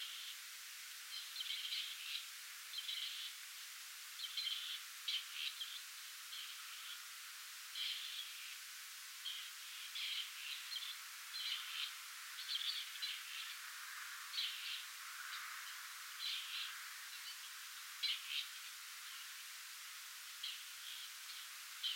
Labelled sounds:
Grey Partridge (Perdix perdix)